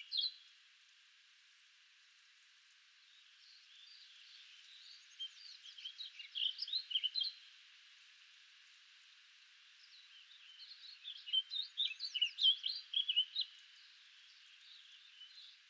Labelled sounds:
Warbling Vireo (Vireo gilvus)
- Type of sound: song